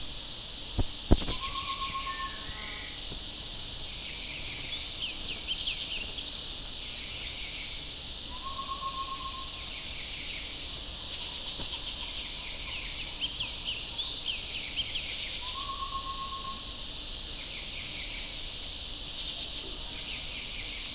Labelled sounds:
Fire-breasted Flowerpecker (Dicaeum ignipectus)
- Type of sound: call
- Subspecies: ignipectus
- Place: Jianfengling Nature Reserve, Hainan Island, China
- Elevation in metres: 950
- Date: 2017-05-11 07:30